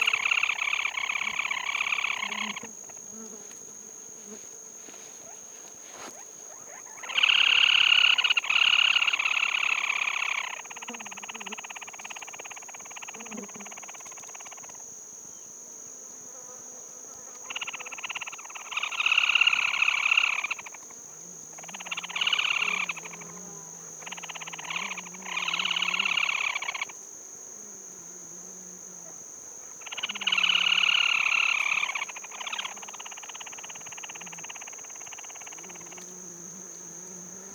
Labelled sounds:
Red-and-white Crake (Laterallus leucopyrrhus)
- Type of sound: call